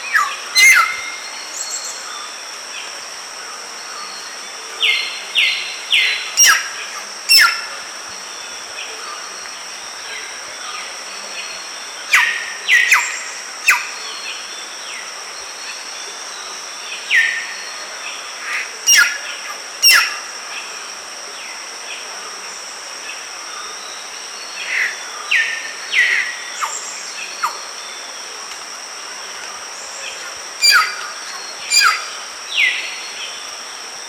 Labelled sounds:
Southern Hill Myna (Gracula indica)
- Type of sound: song
- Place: Kudawa town, Ratnapura, Sabaragamuwa Province, Sri Lanka
- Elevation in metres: 300
- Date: 2007-03-03 08:00
- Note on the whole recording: Two birds high up in trees along river near Blue Magpie Lodge